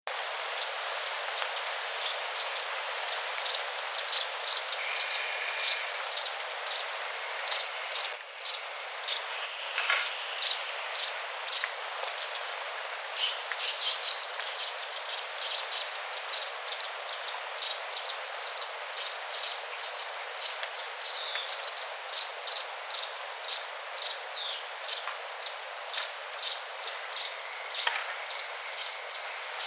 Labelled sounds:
Yellow-bellied Tanager (Ixothraupis xanthogastra)
- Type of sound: begging call
- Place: La Escalera, Sierra de Imataca, Bolivar, Venezuela
- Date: 2007-01-01 13:15